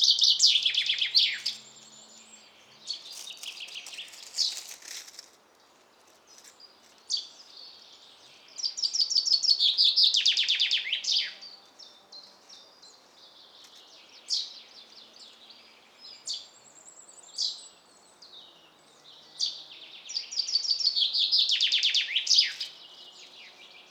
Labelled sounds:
Common Chaffinch (Fringilla coelebs)
- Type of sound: song